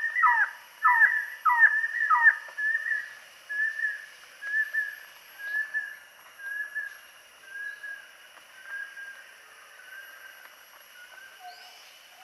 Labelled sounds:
Red-naped Trogon (Harpactes kasumba)